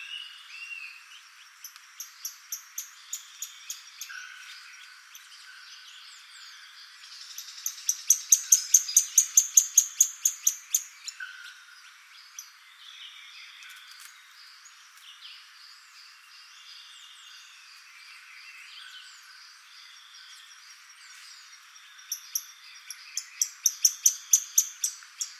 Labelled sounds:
Ochre-breasted Foliage-gleaner (Anabacerthia lichtensteini)
- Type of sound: song